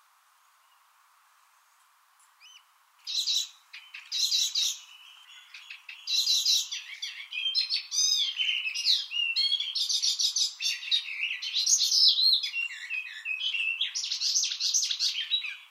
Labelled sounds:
Icterine Warbler (Hippolais icterina)
- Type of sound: song